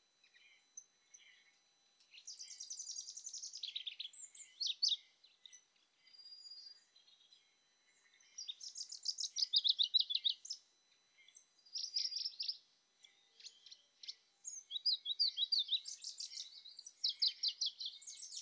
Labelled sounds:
Pallas's Leaf Warbler (Phylloscopus proregulus)
- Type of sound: song